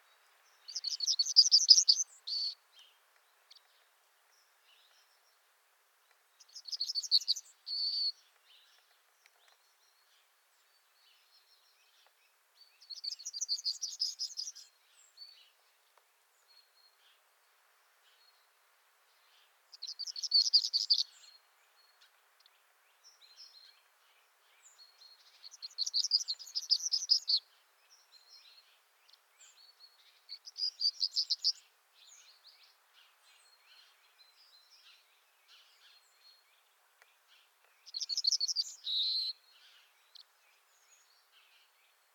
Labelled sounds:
Yellowhammer (Emberiza citrinella)
- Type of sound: song
- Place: Askö, Västerås, Sweden
- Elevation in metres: 10
- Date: 2015-03-07 07:51
- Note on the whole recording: Song that sounds like the first try ever from a bird in a tree close to a field. Cloudy weather, +5 degrees. Wind noise has been filtered